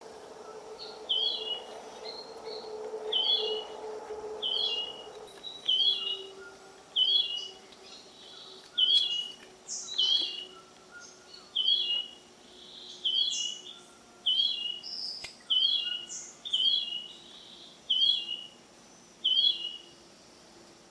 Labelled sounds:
Orange-bellied Euphonia (Euphonia xanthogaster)
- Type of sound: song
- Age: adult
- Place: Sinop, MT 423 Rio de Maria, Mato Grosso, Brazil
- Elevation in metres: 360
- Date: 2022-09-23 8:53
- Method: in the hand